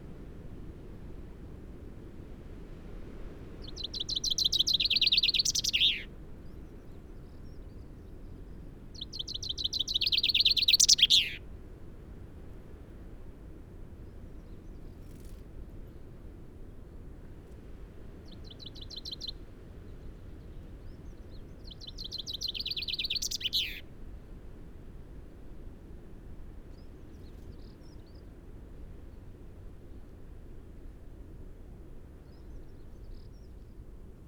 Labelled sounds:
Common Chaffinch (Fringilla coelebs)
- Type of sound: song